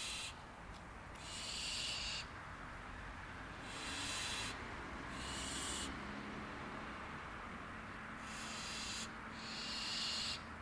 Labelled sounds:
Western Barn Owl (Tyto alba)